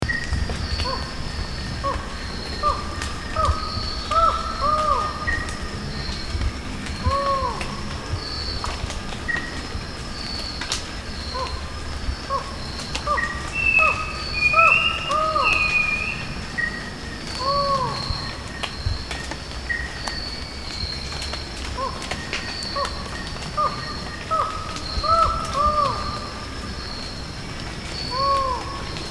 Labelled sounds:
Collared Forest Falcon (Micrastur semitorquatus)
- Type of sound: song
- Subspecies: semitorquatus
- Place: RPPN Estação Veracel, Porto Seguro-BA, Bahia, Brazil
- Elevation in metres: 80
- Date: 2022-07-01 07:00